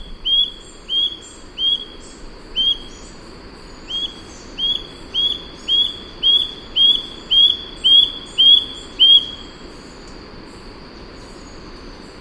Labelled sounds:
Moluccan Cuckoo (Cacomantis aeruginosus)
- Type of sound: song
- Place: Air Buaya, Kabupaten Buru, Maluku, Indonesia
- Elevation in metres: 1200
- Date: 2017-08-20 07:30